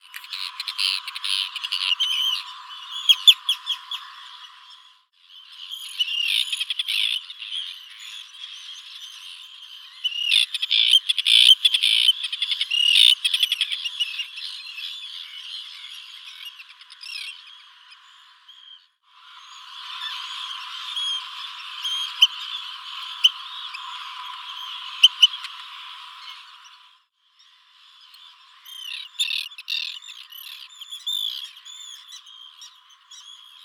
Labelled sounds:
Arctic Tern (Sterna paradisaea)
- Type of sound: alarm call, flight call
- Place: Eidersperrwerk, Kating, Eiderstedt, Schleswig-Holstein, Germany
- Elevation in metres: 0
- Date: 2013-07-17 19:55
- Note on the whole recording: At the rim of a breeding colony directly at the flood barrage. Longer parts omitted. Filtered due to wind and traffic noise. Many different calls